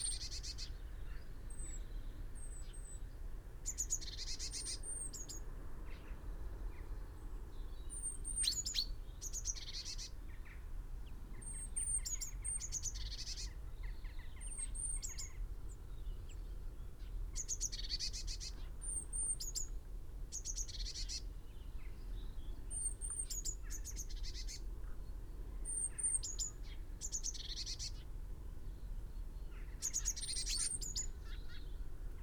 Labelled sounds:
Eurasian Blue Tit (Cyanistes caeruleus)
- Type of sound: call